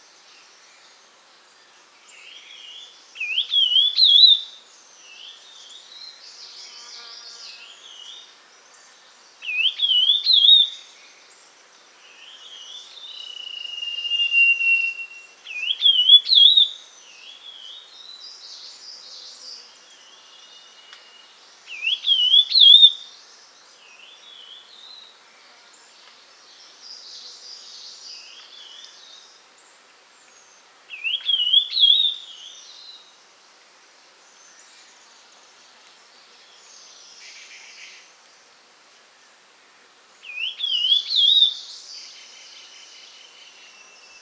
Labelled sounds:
Bar-throated Minla (Actinodura strigula)
- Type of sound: song